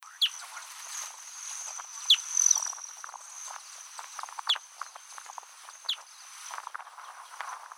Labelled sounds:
Red Crossbill (Loxia curvirostra)
- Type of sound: flight call
- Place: Allenspark, Boulder County, Colorado, United States
- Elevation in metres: 2600
- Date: 2012-06-14 10:34
- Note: The flight call of a "Type 2" Red Crossbill. Low-frequency traffic, wind, and creek sounds eliminated; higher-frequency interference from ubiquitous Broad-tailed Hummingbirds not eliminated